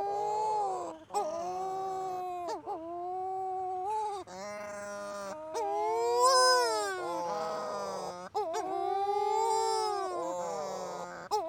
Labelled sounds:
Wedge-tailed Shearwater (Ardenna pacifica)
- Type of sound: call